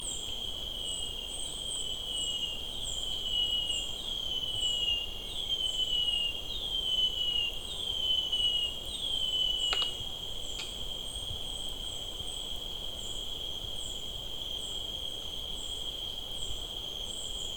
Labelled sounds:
Brown-headed Greenlet (Hylophilus brunneiceps)
- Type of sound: song
- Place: Tabajos tracks, Sao Gabriel da Cachoeira, Amazonas, Brazil
- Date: 2006-07-22 09:30
- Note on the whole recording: ID certainty 100%. (Archiv. tape 393 side A track 24 seq. B)